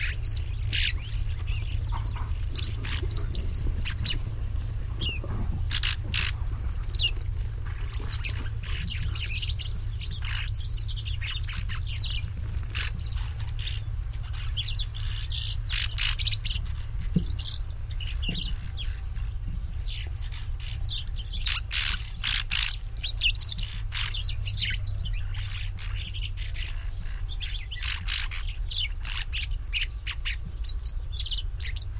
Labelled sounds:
Lark Sparrow (Chondestes grammacus)
- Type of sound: song